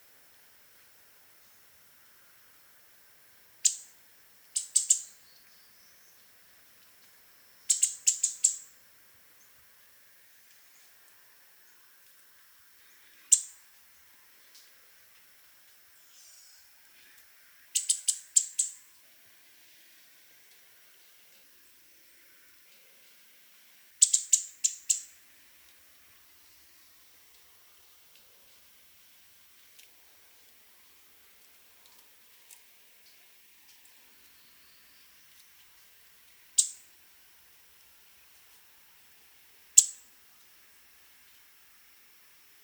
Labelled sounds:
Black-and-white Warbler (Mniotilta varia)
- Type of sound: call